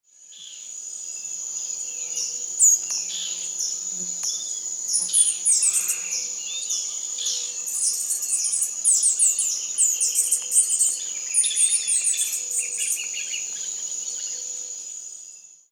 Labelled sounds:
Band-tailed Barbthroat (Threnetes ruckeri)
- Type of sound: flight call, song
- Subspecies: ruckeri
- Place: Esmeraldas: Playa de Oro, village and vicinity, Río Santiago, Ecuador
- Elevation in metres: 60